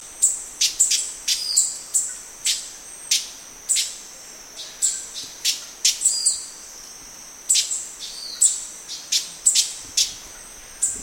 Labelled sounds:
Wedge-billed Woodcreeper (Glyphorynchus spirurus)
- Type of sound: call
- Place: Roura, Crique Saint-Georges, French Guiana
- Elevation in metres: 10
- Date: 2018-10-28 11:00